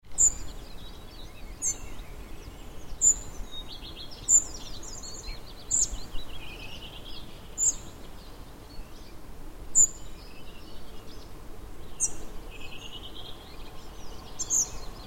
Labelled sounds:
Spotted Flycatcher (Muscicapa striata)
- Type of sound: song
- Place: Hotelli Kuusamon Portti, Kajaanintie 151, 93999 Kuusamo, Finland
- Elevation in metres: 214
- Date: 2011-06-04 04:17